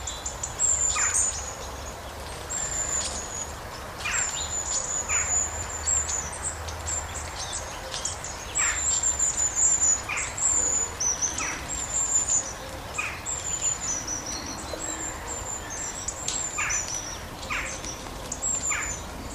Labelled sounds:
Long-tailed Tit (Aegithalos caudatus)
- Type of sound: call
- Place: Pléhédel, Côtes-d'Armor, Bretagne, France
- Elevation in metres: 90
- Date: 2020-11-24 09:30